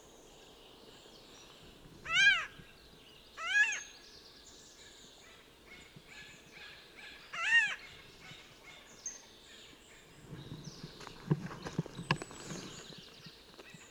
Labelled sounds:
Acorn Woodpecker (Melanerpes formicivorus)